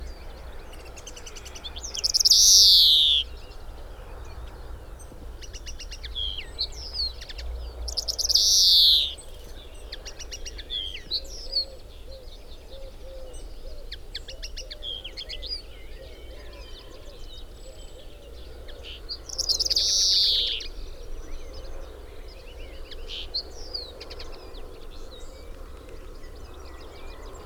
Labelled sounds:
European Greenfinch (Chloris chloris)
- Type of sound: call
- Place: Ryedale District (near Helperthorpe), North Yorkshire, England, United Kingdom
- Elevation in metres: 80
- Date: 2012-06-05 06:09
- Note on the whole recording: Greenfinch calls ... not filtered ... parabolic ... background noise